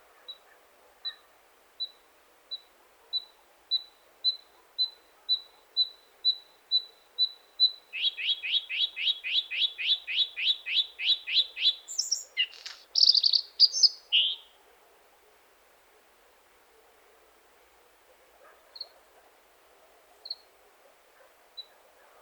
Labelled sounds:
Bluethroat (Luscinia svecica)
- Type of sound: song